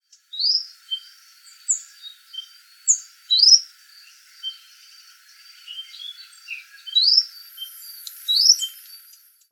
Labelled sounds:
Collared Sunbird (Hedydipna collaris)
- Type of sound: call
- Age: adult
- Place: uMhlathuze Local Municipality (near Richards Bay), (South) Uthungulu DC, KwaZulu-Natal, South Africa
- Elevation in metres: 30
- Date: 2021-02-07 12:00
- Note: Calling while foraging in thorn trees